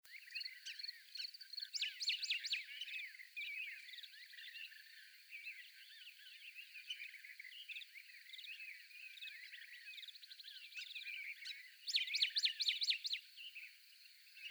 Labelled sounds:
Canyon Towhee (Melozone fusca)
- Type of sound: song
- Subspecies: mesoleuca
- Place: Portal, Arizona, United States
- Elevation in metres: 1400
- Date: 2012-06-17 04:31